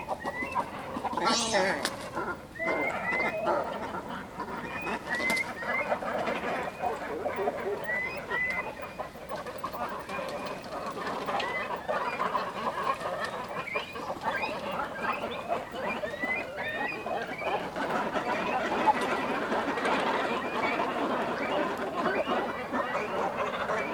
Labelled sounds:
Great Cormorant (Phalacrocorax carbo)